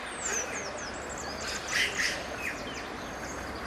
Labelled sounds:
Shiny Cowbird (Molothrus bonariensis)
- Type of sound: flight call, song
- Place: Hotel Colonial Iguaçu - Foz do Iguaçu, Paraná, Brazil
- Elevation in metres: 200
- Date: 2023-11-19 7:41